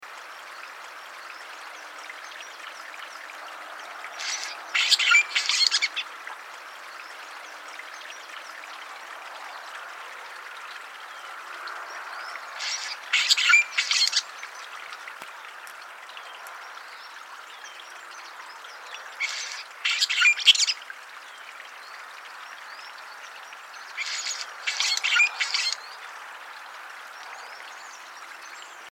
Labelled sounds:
Cape Sugarbird (Promerops cafer)
- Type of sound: song
- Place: Harold Porter Botanical garden, Betty's Bay, Western Cape, South Africa
- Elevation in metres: 40
- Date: 2019-11-19 15:06